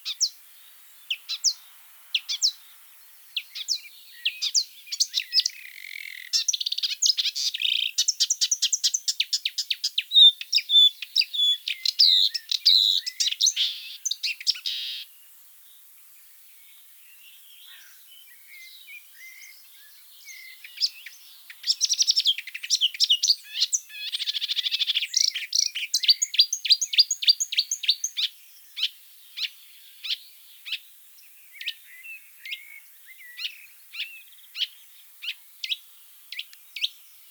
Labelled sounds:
Marsh Warbler (Acrocephalus palustris)
- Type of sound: song